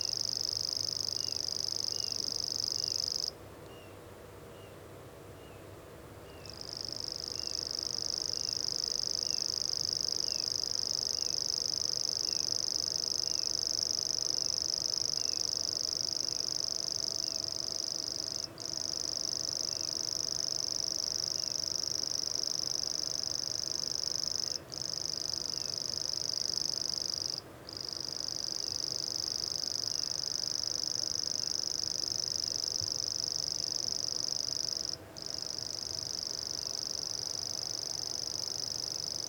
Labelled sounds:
Common Grasshopper Warbler (Locustella naevia)
- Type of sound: song